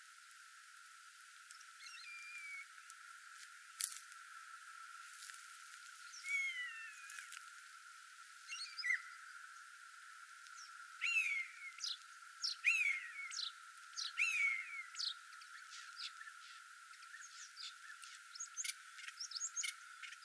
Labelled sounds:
Common Starling (Sturnus vulgaris)